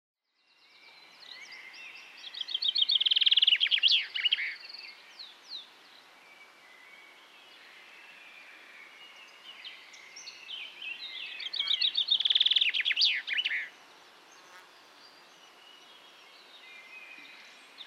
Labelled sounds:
Common Chaffinch (Fringilla coelebs)
- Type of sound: song
- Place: Ribeira Da Vaca, Madeira, Madeira, Portugal
- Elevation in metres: 480
- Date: 2017-06-03 15:00